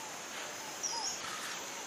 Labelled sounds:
Ochre-lored Flatbill (Tolmomyias flaviventris)
- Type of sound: song
- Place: Monte Alegre Rio Paranã-Comunidade Sucuri-Bocão, Brazil
- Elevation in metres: 340
- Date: 2023-03-24 8:44